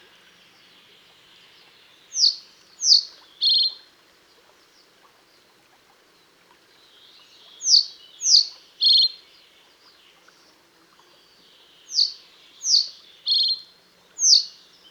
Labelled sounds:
Common Reed Bunting (Emberiza schoeniclus)
- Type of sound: song